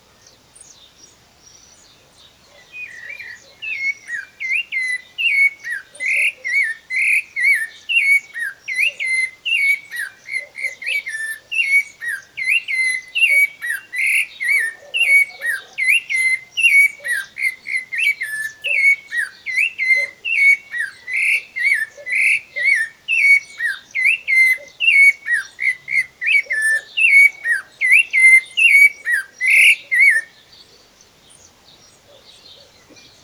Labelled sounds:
Rufous-bellied Thrush (Turdus rufiventris)
- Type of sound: song